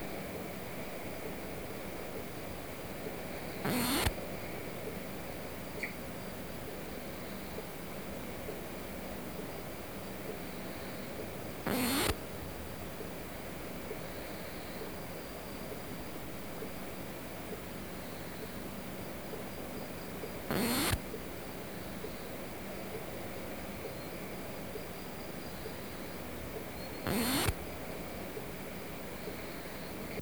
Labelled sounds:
Poecilimon lodosi
- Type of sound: calling song
- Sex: male
- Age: adult
- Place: Manisa, Sipil Dagh Milli Parki (ca. 3 km südl. Manisa) (27° 26' E, 38° 34' N), elev. 600 m, coll. K.-.G. Heller, location: loc_HEL00004, Turkey
- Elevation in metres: 600
- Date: 2000-06-15 01:30
- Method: studio recording
- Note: original filename: POLO0004.wav, 1 kHz Hochpass